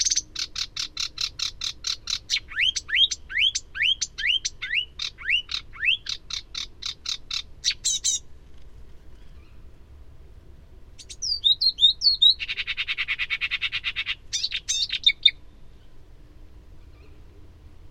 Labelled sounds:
Marsh Warbler (Acrocephalus palustris)